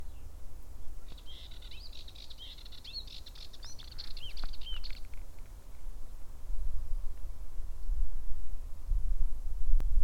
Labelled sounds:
Dartford Warbler (Curruca undata)
- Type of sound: song
- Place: Thursley Common NNR, United Kingdom
- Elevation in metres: 60
- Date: 2020-05-21 11:21